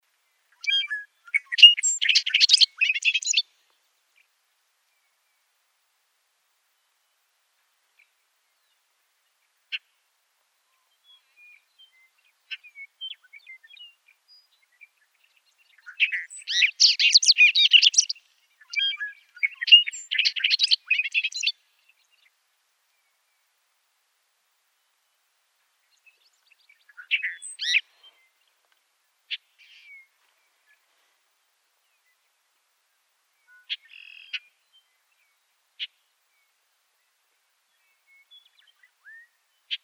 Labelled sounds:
Bobolink (Dolichonyx oryzivorus)
- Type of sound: song
- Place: Grasslands National Park of Canada (near Val Marie), Division No. 4, Saskatchewan, Canada
- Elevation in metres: 800
- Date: 2014-06-06 20:30
- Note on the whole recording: all recordings this evening involve the same group of four plus males, at this point only engaging in intermittent song